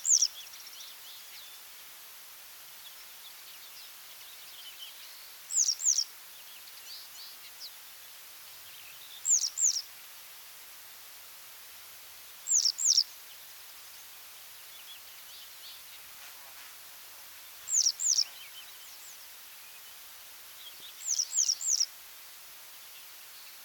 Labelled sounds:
Western Yellow Wagtail (Motacilla flava)
- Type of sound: song